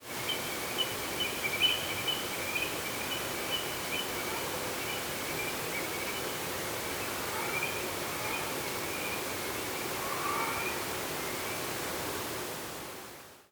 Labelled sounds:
Eurasian Stone-curlew (Burhinus oedicnemus)
- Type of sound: nocturnal flight call
- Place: Santa Maria, Mato Santo Espírito(near Tavira), Tavira, Faro, Portugal
- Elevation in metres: 30
- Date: 2020-04-07 01:45